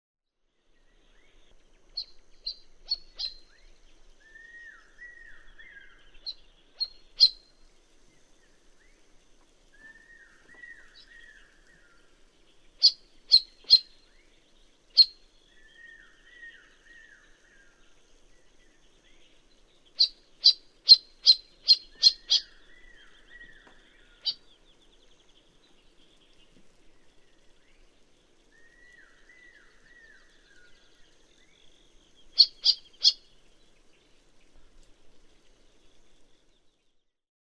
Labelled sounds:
Madagascar Grebe (Tachybaptus pelzelnii)
- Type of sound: call
- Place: Bemanevika, Mahajanga, Madagascar
- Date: 2012-10-06 09:00